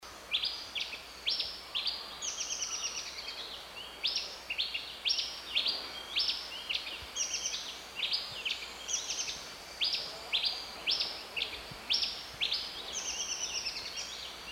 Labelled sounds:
Dusky Myzomela (Myzomela obscura)
- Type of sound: song
- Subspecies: harterti
- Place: Queensland: Cape York Peninsula: Daintree NP, Australia
- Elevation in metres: 25
- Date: 1999-07-28 06:45
- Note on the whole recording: Ref.: 1:14-2:18